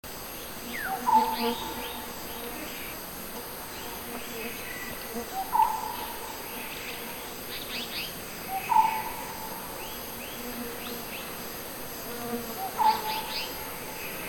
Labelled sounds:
Lineated Barbet (Psilopogon lineatus)
- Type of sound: song
- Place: Tambon Ko, Amphoe Li, Chang Wat Lamphun, Thailand
- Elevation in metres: 450
- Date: 2014-03-08 17:15
- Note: Tall, recently burned deciduous forest along Thung Kik Road